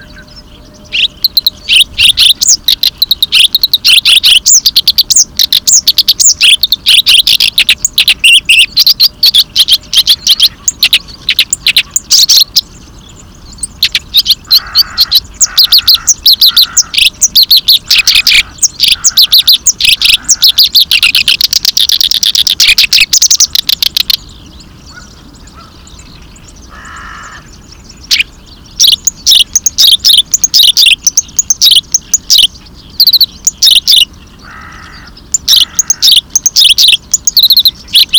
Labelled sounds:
Black-browed Reed Warbler (Acrocephalus bistrigiceps)
- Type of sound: song